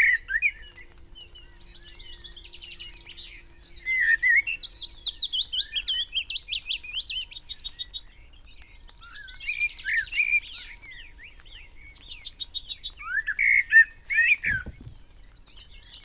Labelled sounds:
Common Blackbird (Turdus merula)
- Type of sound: song